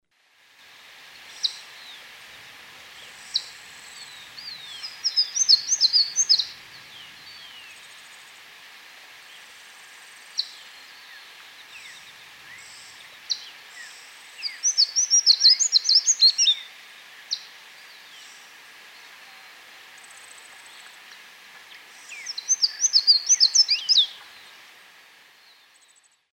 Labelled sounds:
Ruddy-breasted Seedeater (Sporophila minuta)
- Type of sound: call, song, calls
- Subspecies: minuta
- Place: Imbabura: Tumbabiro, Río Mira Valley, Ecuador
- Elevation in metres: 1400